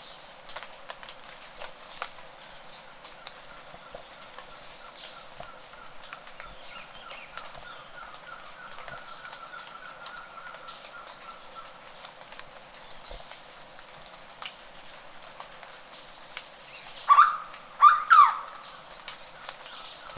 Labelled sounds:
Hooded Berryeater (Carpornis cucullata)
- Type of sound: song